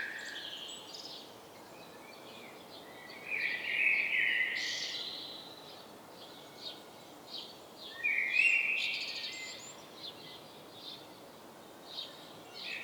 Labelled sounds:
Common Blackbird (Turdus merula)
- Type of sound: song